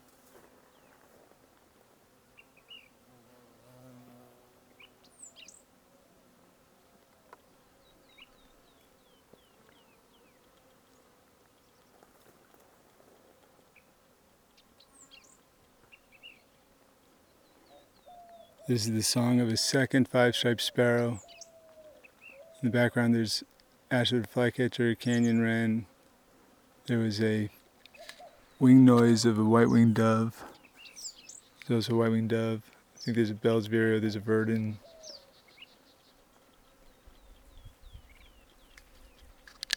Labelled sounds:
Five-striped Sparrow (Amphispizopsis quinquestriata)
- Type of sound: song